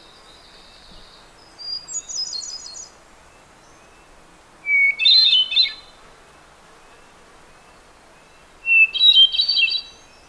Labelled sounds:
Hermit Thrush (Catharus guttatus)
- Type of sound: song